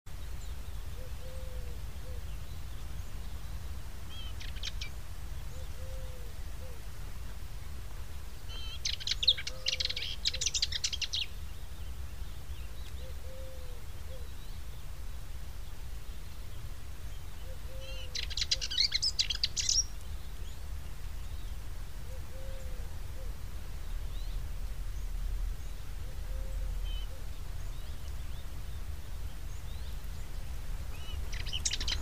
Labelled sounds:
Eastern Subalpine Warbler (Curruca cantillans)
- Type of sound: song
- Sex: male
- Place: cerca del pantano de la minilla, sevilla, andalucía, Spain
- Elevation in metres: 170
- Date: 2017-06-09
- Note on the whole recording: grabado en una zona de bosque mediterráneo escarpado con algo de matorral